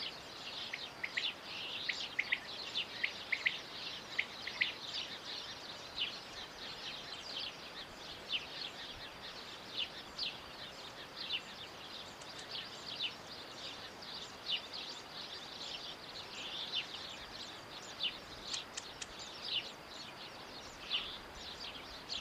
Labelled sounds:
Common Quail (Coturnix coturnix)
- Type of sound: song